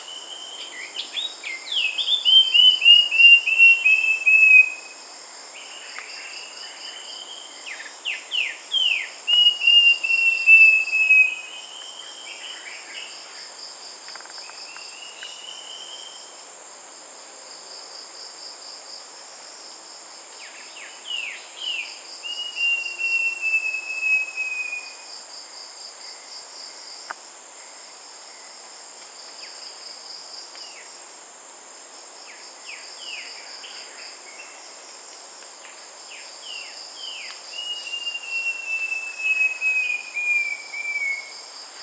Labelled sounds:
Short-tailed Babbler (Pellorneum malaccense)
- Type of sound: song
- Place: Central Catchment Nature Reserve, Singapore
- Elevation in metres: 30
- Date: 2020-06-30 07:44